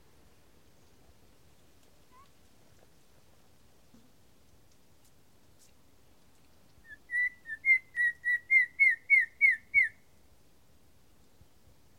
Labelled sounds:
White-browed Antpitta (Hylopezus ochroleucus)
- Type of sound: song
- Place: Poções, Bahia, Brazil
- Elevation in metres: 750
- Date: 2017-02-24 09:30